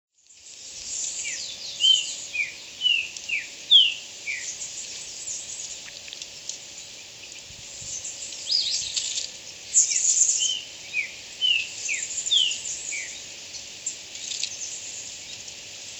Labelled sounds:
Lesser Antillean Saltator (Saltator albicollis)
- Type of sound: song
- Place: Gros Islet, Gros Islet, St Lucia
- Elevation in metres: 10
- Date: 2018-05-26 15:00